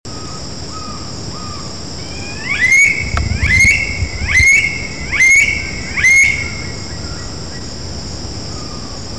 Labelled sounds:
Red-billed Woodcreeper (Hylexetastes perrotii)
- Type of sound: song
- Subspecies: perrotii
- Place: Saracá-Taquera National Forest, Porto Trombetas, PA, Brazil
- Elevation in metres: 150
- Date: 2008-06-10